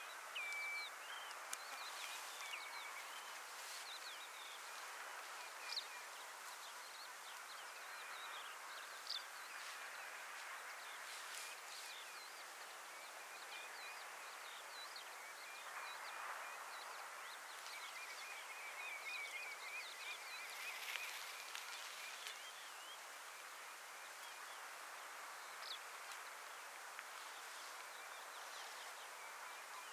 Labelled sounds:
Tawny Pipit (Anthus campestris)
- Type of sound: flight call